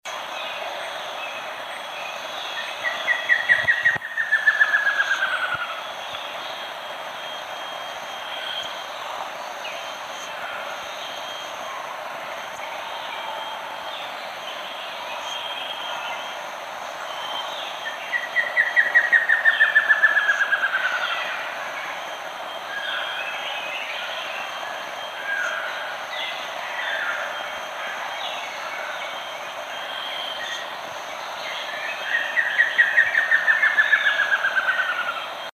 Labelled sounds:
Scarlet-rumped Trogon (Harpactes duvaucelii)
- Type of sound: song
- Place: Krau Forest, Pahang, Malaysia
- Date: 2013-07-02